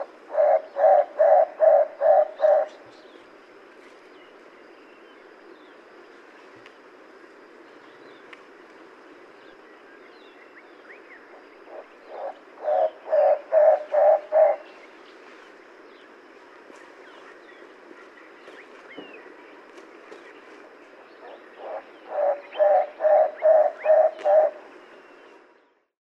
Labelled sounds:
Knysna Turaco (Tauraco corythaix)
- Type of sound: song